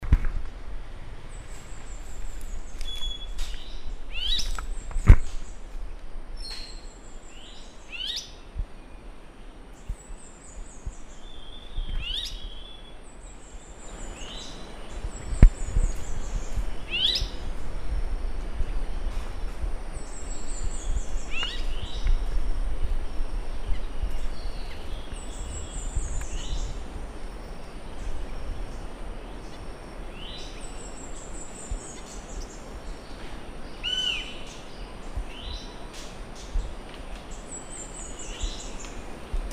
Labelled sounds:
Olive Bulbul (Iole viridescens)
- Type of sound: call
- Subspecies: cinnamomeoventris
- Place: Ton Nga Chang Wildlife Sanctuary, Tambon Thung Tam Sao, Amphoe Hat Yai, Chang Wat Songkhla, Thailand
- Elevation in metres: 100
- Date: 2013-02-16 16:30